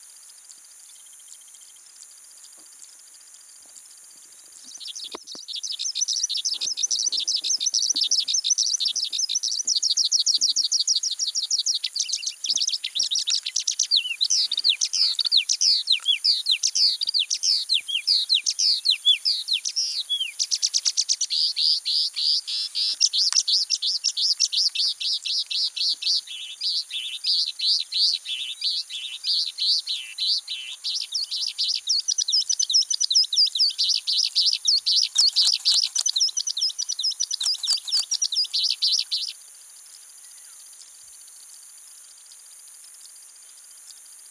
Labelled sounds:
Oriental Skylark (Alauda gulgula)
- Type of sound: song